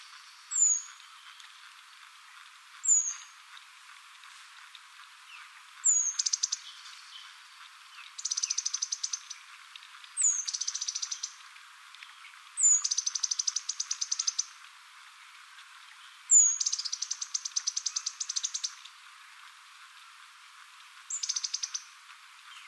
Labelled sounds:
Humblot's Flycatcher (Humblotia flavirostris)
- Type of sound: call, song
- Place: Oichili, Ngazidja, Comoros
- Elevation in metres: 1900
- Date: 2017-10-11 10:00